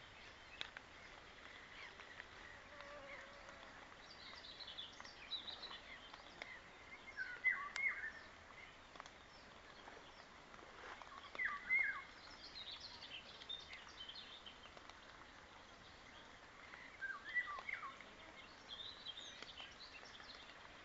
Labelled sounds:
Eurasian Penduline Tit (Remiz pendulinus)